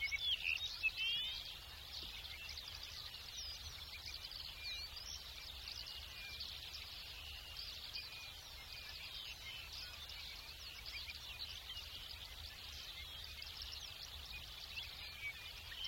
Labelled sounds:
Dupont's Lark (Chersophilus duponti)
- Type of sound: song